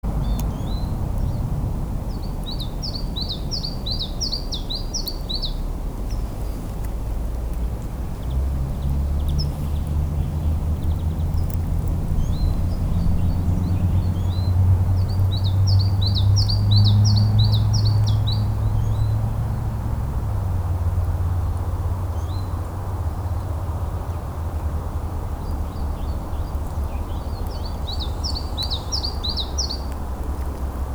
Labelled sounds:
Common Chiffchaff (Phylloscopus collybita)
- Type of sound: song
- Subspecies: tristis
- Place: Beloretskiy rayon, Respublika Bashkortostan, Russian Federation
- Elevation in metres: 600
- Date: 2016-05-04 16:30